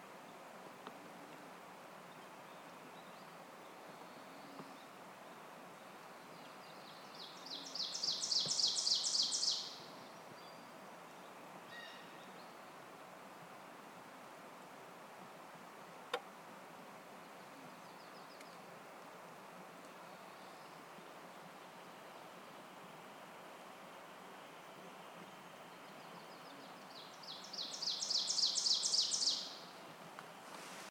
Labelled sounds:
Ovenbird (Seiurus aurocapilla)
- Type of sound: song